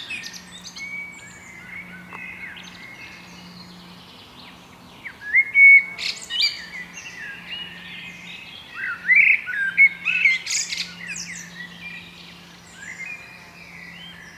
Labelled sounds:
Common Blackbird (Turdus merula)
- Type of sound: song